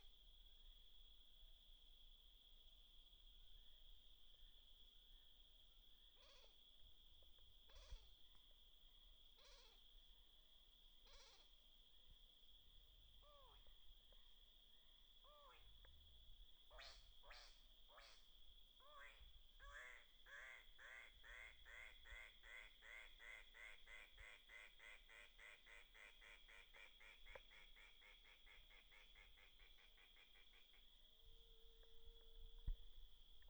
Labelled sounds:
Bay-breasted Cuckoo (Coccyzus rufigularis)
- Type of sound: call, song
- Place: Rabo de Gato, Independencia, Dominican Republic
- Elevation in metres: 400
- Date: 2017-05-25 15:30